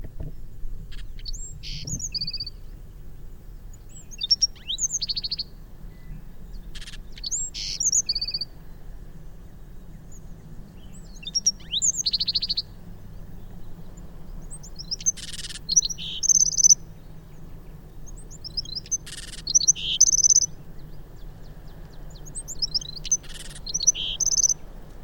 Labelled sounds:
Black-throated Sparrow (Amphispiza bilineata)
- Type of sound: song
- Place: General Bravo, Nuevo León, Mexico
- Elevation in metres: 260
- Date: 2017-07-16 07:30